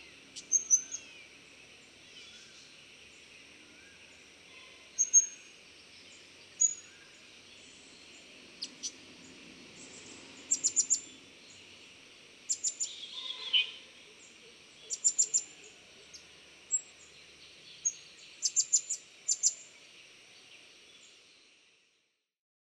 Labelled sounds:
Sri Lanka Hanging Parrot (Loriculus beryllinus)
- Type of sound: call
- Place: Kitulgala village area, Sri Lanka
- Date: 2016-03-23 6:00